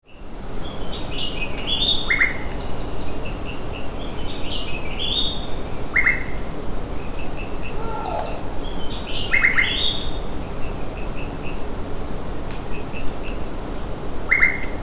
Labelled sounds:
Schwartz's Antthrush (Chamaeza turdina)
- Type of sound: call
- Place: Reserva Natural La Riviera, Palestina, Huila, Colombia
- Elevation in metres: 2100
- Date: 2022-02-07 06:30